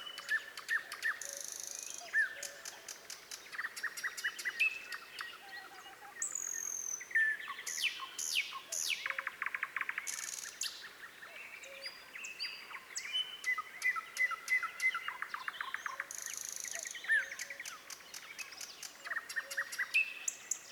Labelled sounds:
Thrush Nightingale (Luscinia luscinia)
- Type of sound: song